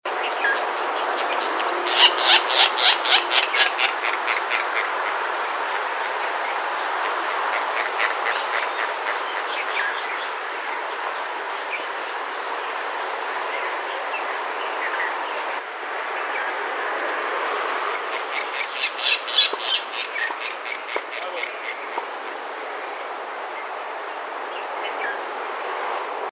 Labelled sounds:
White Tern (Gygis alba)
- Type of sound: call
- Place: Waikiki, Honolulu County, Hawaii, United States
- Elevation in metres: 0
- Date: 2014-04-05 08:30
- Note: Disturbance calls from three birds as they displaced one another among branches of trees in park. Some editing (removal of announcements between bouts of vocalizing)